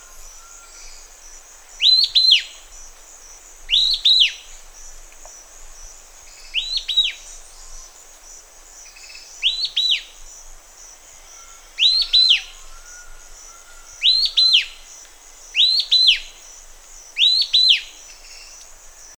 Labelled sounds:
Dot-backed Antbird (Hylophylax punctulatus)
- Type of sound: canto